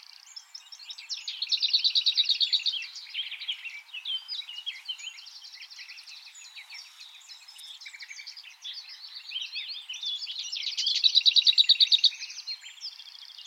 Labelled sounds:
Lesser Whitethroat (Curruca curruca)
- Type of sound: song